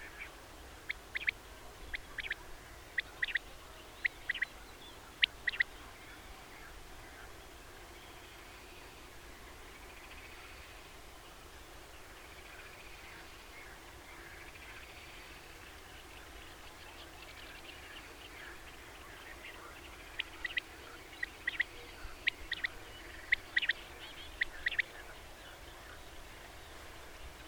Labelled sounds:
Common Quail (Coturnix coturnix)
- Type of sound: song night